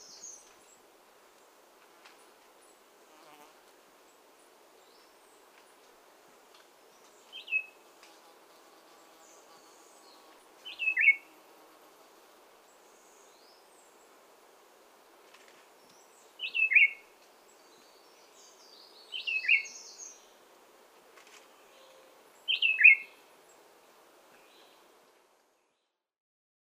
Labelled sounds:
Grey-breasted Wood Wren (Henicorhina leucophrys)
- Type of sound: song